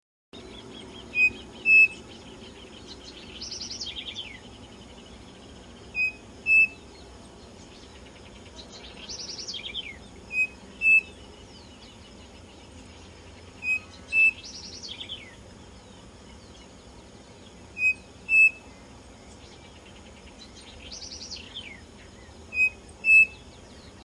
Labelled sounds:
Striped Cuckoo (Tapera naevia)
- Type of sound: song
- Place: Minas, Uruguay
- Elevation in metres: 00
- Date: 2006-11-15 8:05